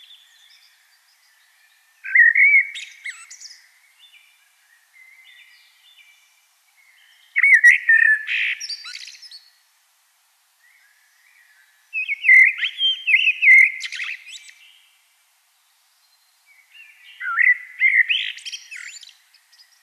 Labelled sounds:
Common Blackbird (Turdus merula)
- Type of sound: song